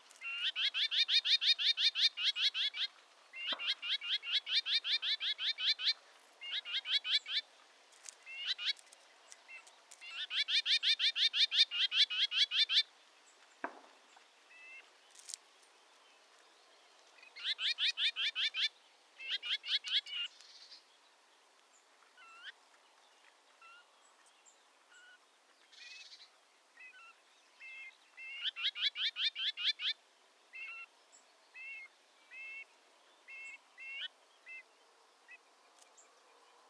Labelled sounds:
Common Whitethroat (Curruca communis)
- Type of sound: alarm call